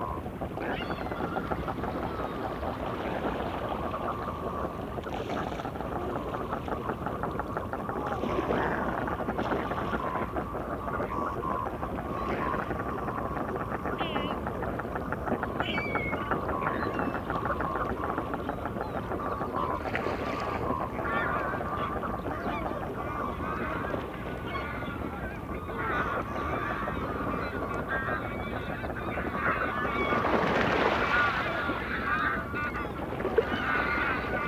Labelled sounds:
Common Merganser (Mergus merganser)
- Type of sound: call